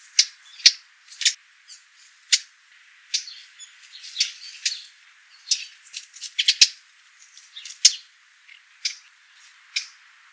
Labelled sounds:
Eurasian Blackcap (Sylvia atricapilla)
- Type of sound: call, classic "tak" call
- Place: Montferrier-sur-Lez, Hérault, Occitanie, France
- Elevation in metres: 70
- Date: 2017-03-01 08:00